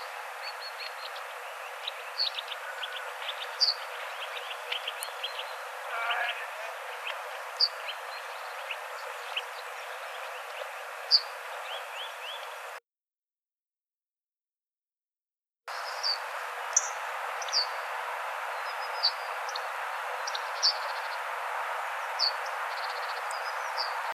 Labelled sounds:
Yellowhammer (Emberiza citrinella)
- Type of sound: call